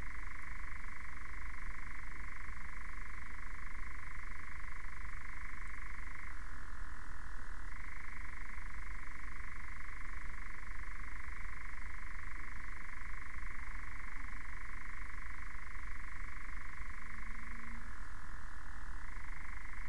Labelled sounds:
European Nightjar (Caprimulgus europaeus)